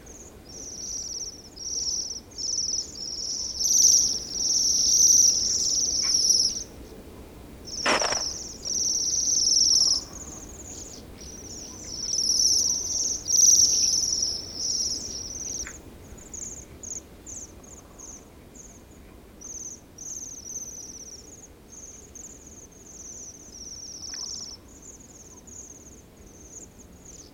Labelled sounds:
Bohemian Waxwing (Bombycilla garrulus)
- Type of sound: call, song
- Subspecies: garrulus
- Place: near Truskaw, mazowieckie, Poland
- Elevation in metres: 80
- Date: 2017-01-16 09:00
- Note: 46 individuals